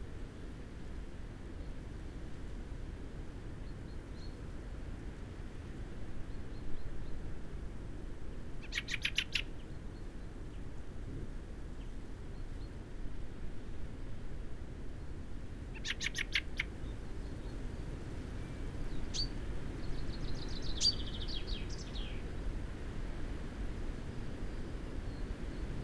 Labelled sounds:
Fieldfare (Turdus pilaris)
- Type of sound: call